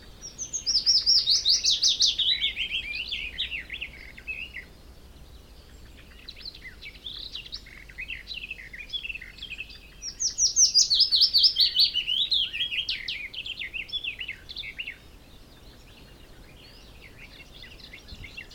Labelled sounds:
Willow Warbler (Phylloscopus trochilus)
- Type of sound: song